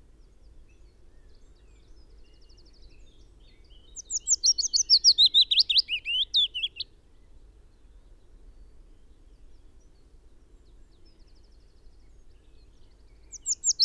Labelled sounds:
Willow Warbler (Phylloscopus trochilus)
- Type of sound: song